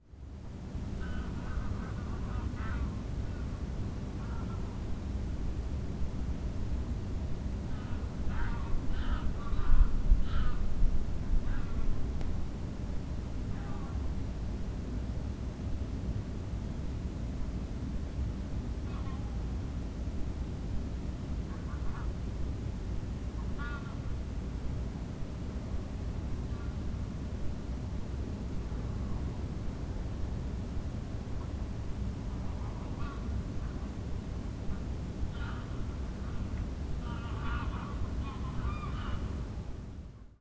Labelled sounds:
Greylag Goose (Anser anser)
- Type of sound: flight call, nocturnal flight call
- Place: Tarnos, Landes, Nouvelle-Aquitaine, France
- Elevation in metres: 40
- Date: 2018-10-22 03:45